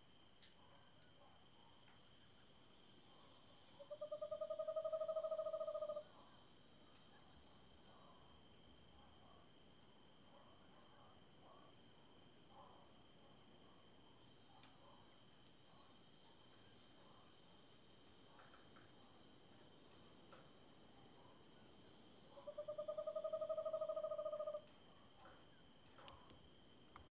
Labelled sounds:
Eastern Screech Owl (Megascops asio)
- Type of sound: call